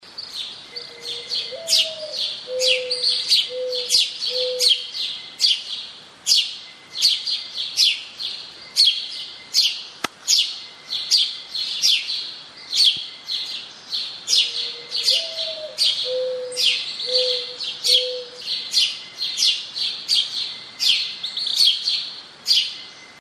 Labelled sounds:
Mourning Dove (Zenaida macroura)
- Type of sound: song
- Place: Playa Bávaro, Punta Cana, Dominican Republic
- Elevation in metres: 5
- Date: 2012-06-10 06:00